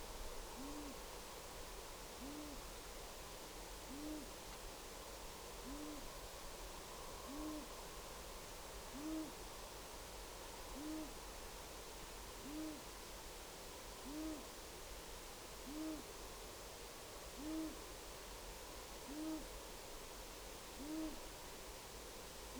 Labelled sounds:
Long-eared Owl (Asio otus)
- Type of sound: song
- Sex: male
- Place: Hov, Uppsala, Uppsala län, Sweden
- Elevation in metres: 30
- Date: 2024-03-11 04:30